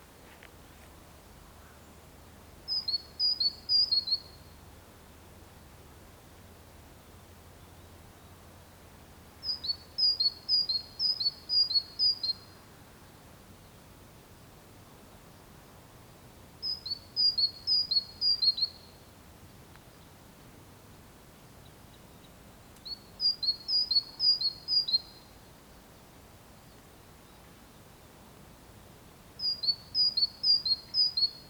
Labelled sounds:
Great Tit (Parus major)
- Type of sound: song